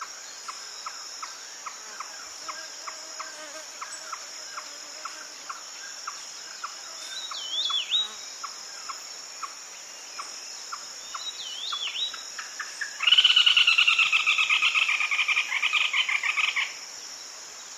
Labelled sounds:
Ruddy-breasted Crake (Zapornia fusca)
- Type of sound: call
- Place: Subo, Apui, Alor, Indonesia
- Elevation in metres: 1000
- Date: 2009-12-04 08:00
- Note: Originally identified as Red-legged Crake, and mentioned in: Trainor, C. R., Verbelen, P, and Johnstone, R. E. (2012). The avifauna of Alor and Pantar, Lesser Sundas, Indonesia. Forktail – Journal of Asian Ornithology 28: 77-92. as such. Use of playback by John Hornbuckle of these recordings had a strong response from Ruddy-breasted Crake